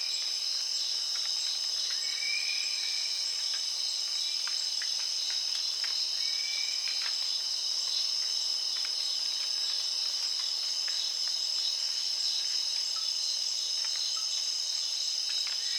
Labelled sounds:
Crested Serpent Eagle (Spilornis cheela)